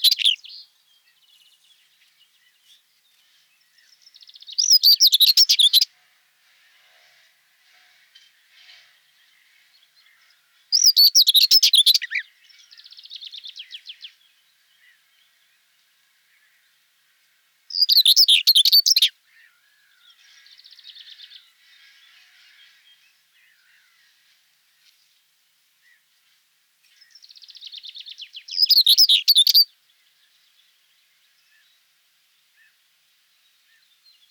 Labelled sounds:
Common Whitethroat (Curruca communis)
- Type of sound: song